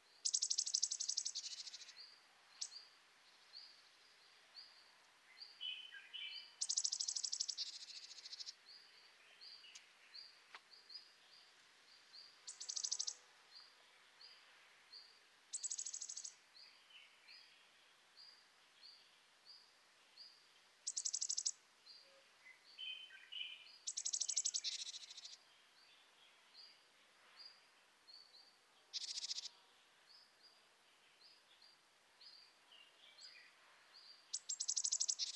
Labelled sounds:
Great Tit (Parus major)
- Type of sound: call